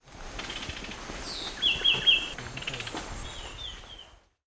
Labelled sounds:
White-breasted Wood Wren (Henicorhina leucosticta)
- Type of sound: call, song
- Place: Rio Grande forest reserve, Bolívar, Venezuela
- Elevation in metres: 160
- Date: 2015-02-01 00:00